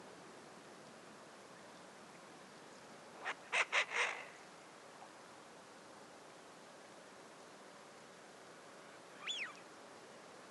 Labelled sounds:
Eurasian Wigeon (Mareca penelope)
- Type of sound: call
- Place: Barleycove, County Cork, Ireland
- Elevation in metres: 0
- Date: 2022-11-28 08:00